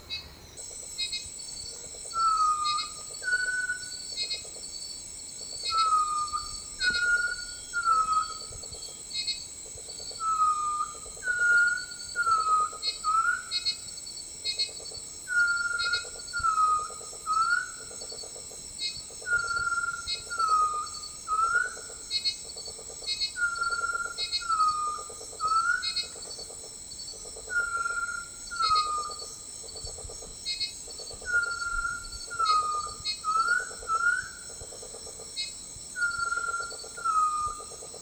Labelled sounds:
Tawny-faced Quail (Rhynchortyx cinctus)
- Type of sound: song